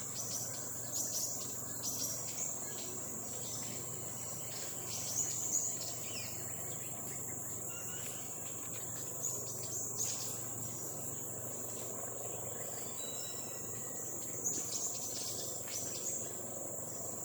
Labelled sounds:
Orange-breasted Fig Parrot (Cyclopsitta gulielmitertii)